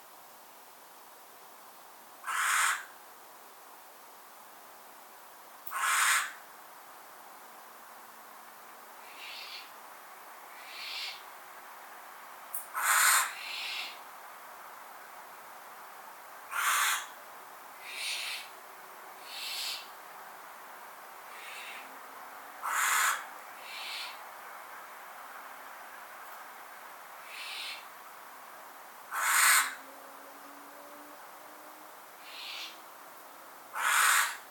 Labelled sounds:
Western Barn Owl (Tyto alba)